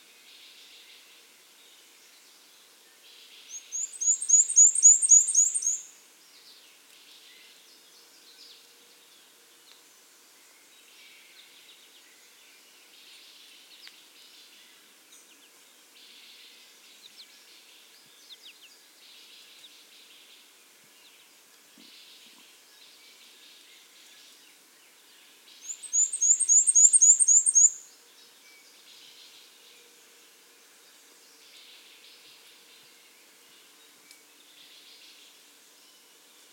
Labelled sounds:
Black-and-white Warbler (Mniotilta varia)
- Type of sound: song